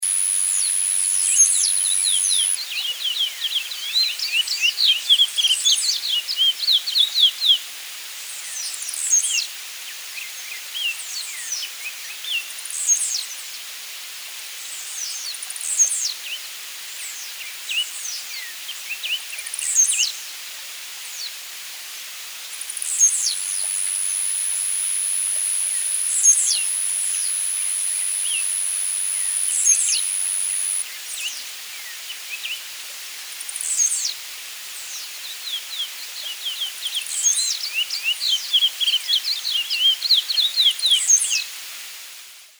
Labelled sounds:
Chestnut-bellied Seed Finch (Sporophila angolensis)
- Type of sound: song
- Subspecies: torrida
- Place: Serrania de la Macarena. Caño Cristales, Colombia
- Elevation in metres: 255
- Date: 2011-08-09 14:38
- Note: In open, rocky habitat with low vegetation and scattered small trees. Male